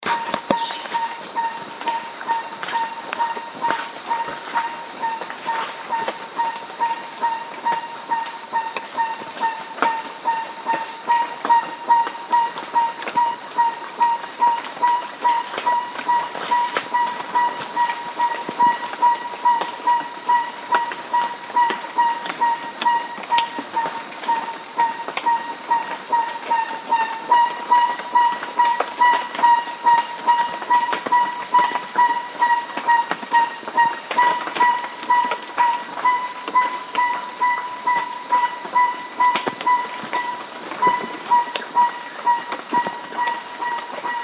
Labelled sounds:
Crested Guan (Penelope purpurascens)
- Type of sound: call
- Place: Las Esquinas Rainforest Lodge, Puntarenas, Costa Rica
- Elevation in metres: 260
- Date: 2012-08-14 14:00